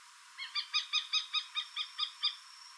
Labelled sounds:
Southern Lapwing (Vanellus chilensis)
- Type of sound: song
- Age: adult
- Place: Jaboticabal, São Paulo, Brazil
- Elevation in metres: 600
- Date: 2022-08-25 05:35